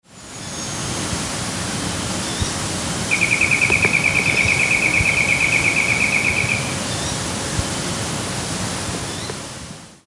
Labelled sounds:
Chestnut Antpitta (Grallaria blakei)
- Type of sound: song
- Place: Huánuco: Carpish Tunnel, Peru
- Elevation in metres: 2760
- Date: 1983-08-03
- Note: Id by P. and M. Isler